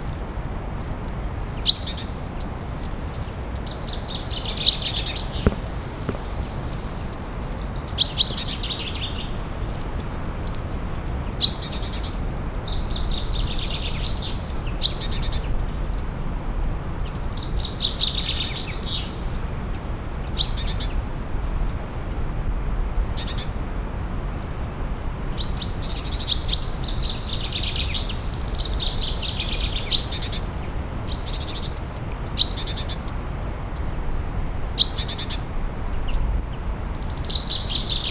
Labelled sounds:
Great Tit (Parus major)